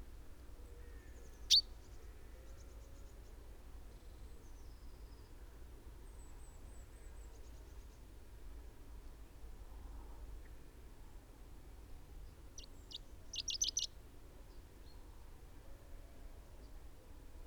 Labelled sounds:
Common Chaffinch (Fringilla coelebs)